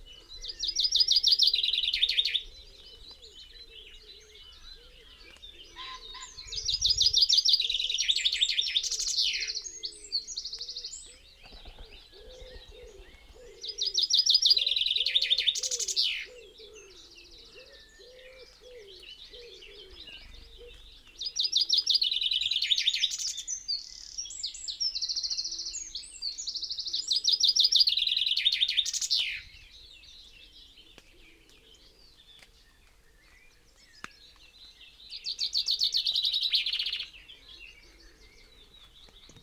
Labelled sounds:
Common Chaffinch (Fringilla coelebs)
- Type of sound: song